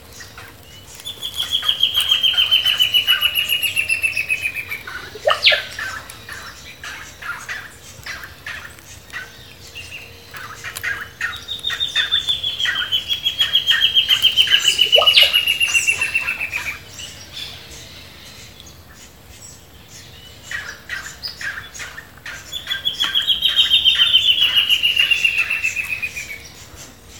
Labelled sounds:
Ash-breasted Antbird (Myrmoborus lugubris)
- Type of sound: song
- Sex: male
- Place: Isla Fantasía, Leticia, Amazonas, Colombia
- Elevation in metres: 60
- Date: 2021-07-04 11:53